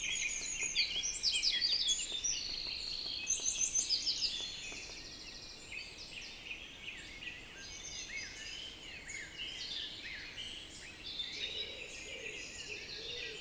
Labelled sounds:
Great Spotted Woodpecker (Dendrocopos major)